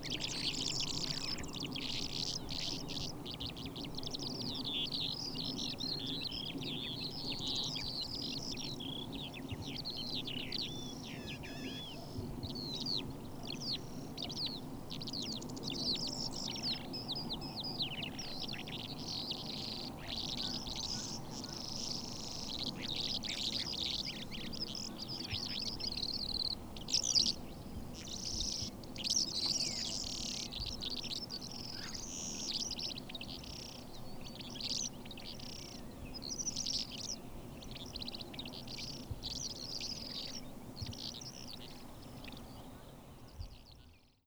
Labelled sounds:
Calandra Lark (Melanocorypha calandra)
- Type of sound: song